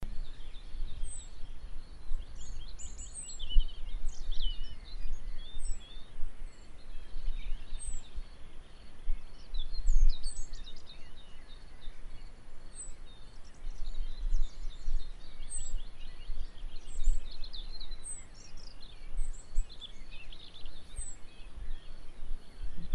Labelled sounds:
Rock Bunting (Emberiza cia)
- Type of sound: song
- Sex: male
- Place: Szögliget, Edelényi, Borsod-Abaúj-Zemplén, Hungary
- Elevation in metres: 420
- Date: 2015-05-03 12:00
- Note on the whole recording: One of several around. Reacted to playback. Also sung